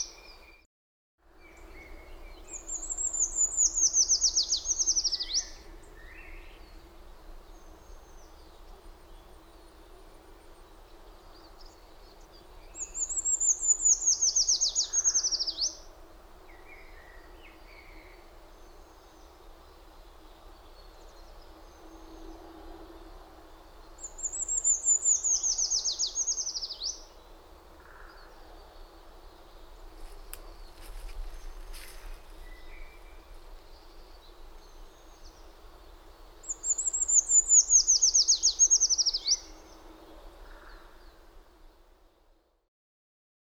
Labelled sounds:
Eurasian Treecreeper (Certhia familiaris)